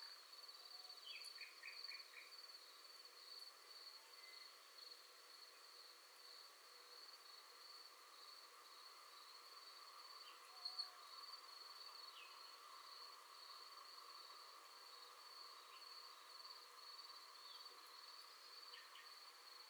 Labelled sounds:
Common Nightingale (Luscinia megarhynchos)